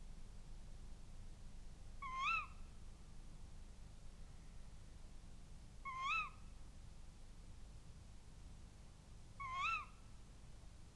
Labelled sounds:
Tawny Owl (Strix aluco)
- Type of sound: call